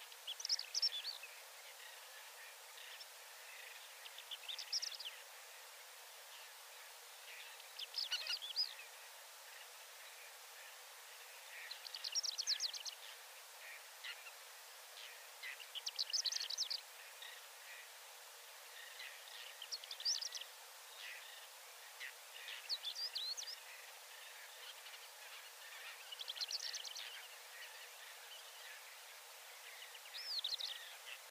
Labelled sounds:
Greater Short-toed Lark (Calandrella brachydactyla)
- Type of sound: call